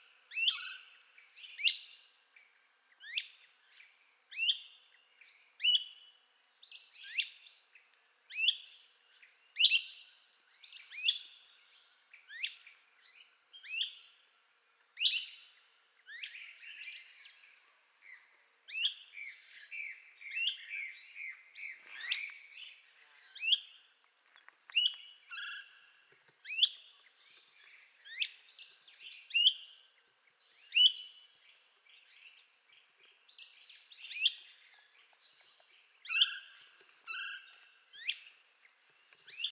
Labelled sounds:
Nutting's Flycatcher (Myiarchus nuttingi)
- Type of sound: dawn song